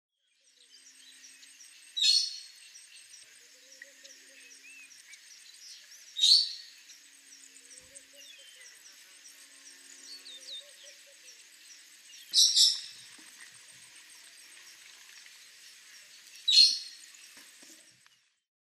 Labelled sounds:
Brown-headed Parrot (Poicephalus cryptoxanthus)
- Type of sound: call
- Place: Punda Maria area, Kruger National Park, Limpopo, South Africa
- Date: 2013-02-08 07:00